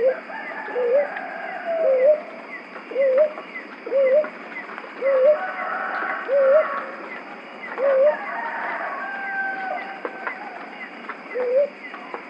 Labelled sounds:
Brown Hawk-Owl (Ninox scutulata)
- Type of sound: song